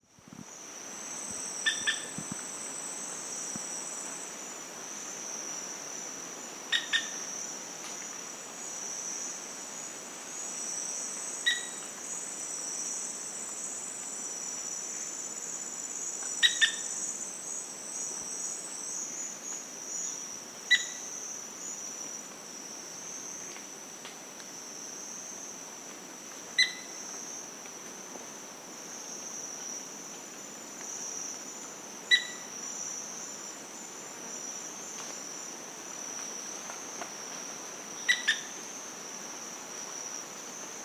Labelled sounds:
Boat-billed Tody-Tyrant (Hemitriccus josephinae)
- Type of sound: audible wing-whurs, song, subsong
- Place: Porto Alegre camp -- Biological Dynamics of Forest Fragments Project, Brazil
- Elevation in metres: 130
- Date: 2018-07-07 10:34